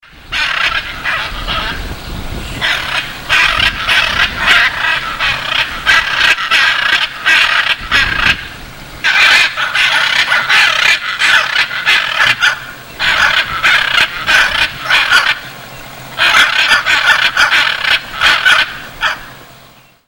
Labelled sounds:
Hyacinth Macaw (Anodorhynchus hyacinthinus)
- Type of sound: call, song
- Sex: female, male
- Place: Nhecolândia, Mato Grosso do Sul state, Brazil
- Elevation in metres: 90
- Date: 1989-07-01 08:00
- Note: Two couples near the house of the farm S.Luiz in isolated area of Nhecolândia region